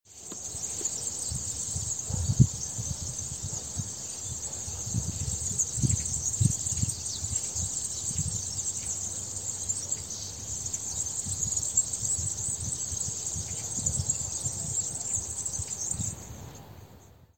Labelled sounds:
European Serin (Serinus serinus)
- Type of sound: song
- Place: Soto del Real, Spain
- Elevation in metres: 950
- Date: 2020-02-27 15:25